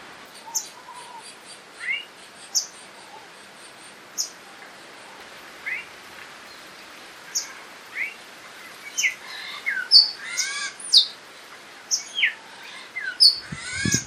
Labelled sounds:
Variable Oriole (Icterus pyrrhopterus)
- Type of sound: song